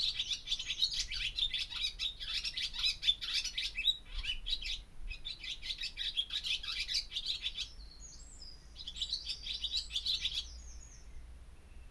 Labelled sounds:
Barn Swallow (Hirundo rustica)